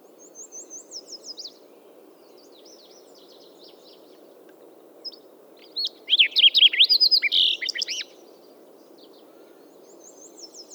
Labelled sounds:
Thick-billed Fox Sparrow (Passerella megarhyncha)
- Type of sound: song